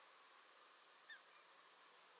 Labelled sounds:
Eurasian Coot (Fulica atra)
- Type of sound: call, flight call, nocturnal flight call
- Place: Sainte-Feyre, Creuse, Nouvelle-Aquitaine, France
- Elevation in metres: 440
- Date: 2021-08-12 04:20